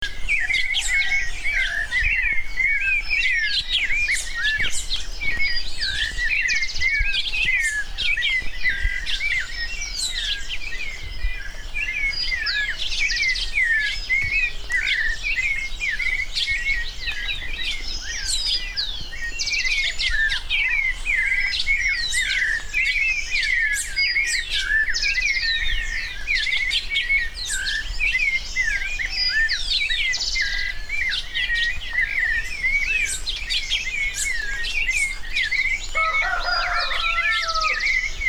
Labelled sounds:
Ecuadorian Thrush (Turdus maculirostris)
- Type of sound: song
- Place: Distrito Metropolitano de Quito, Pichincha, Parroquia Nanegalito, Nueva Granada, Hacienda Los Yumbos, Ecuador
- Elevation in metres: 1600
- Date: 2021-02-16 06:08